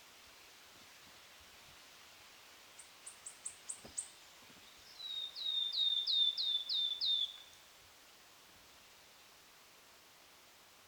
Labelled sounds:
Wood Warbler (Phylloscopus sibilatrix)
- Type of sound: song